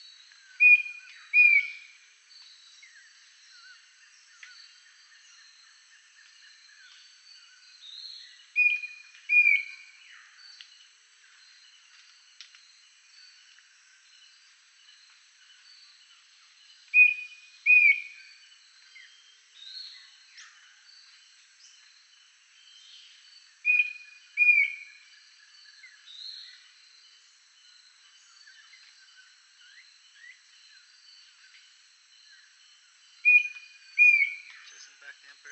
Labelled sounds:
Chestnut-backed Antbird (Poliocrania exsul)
- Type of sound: song
- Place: El Paujil ProAves Reserve, Santander, Colombia
- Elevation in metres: 190
- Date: 2016-12-27 06:30